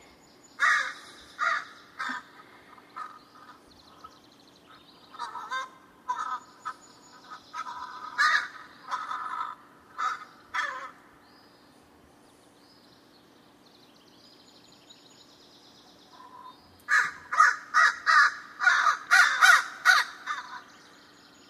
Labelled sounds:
American Crow (Corvus brachyrhynchos)
- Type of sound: call